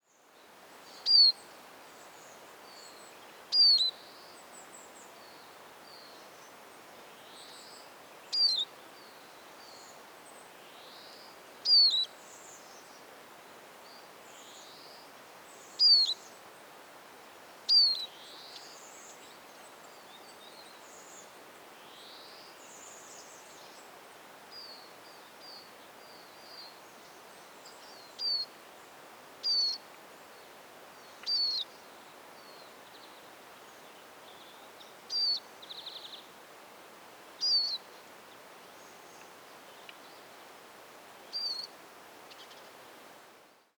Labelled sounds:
Eurasian Siskin (Spinus spinus)
- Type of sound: call, flight call
- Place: Aiaste, Kanepi Parish, Põlva maakond, Estonia
- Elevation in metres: 190
- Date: 2023-07-16 06:30